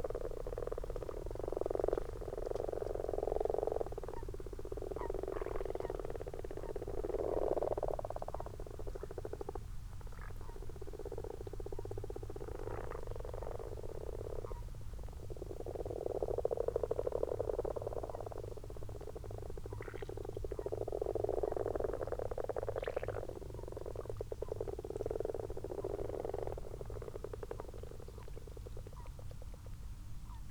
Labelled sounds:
Common Frog (Rana temporaria)
- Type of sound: advertisement call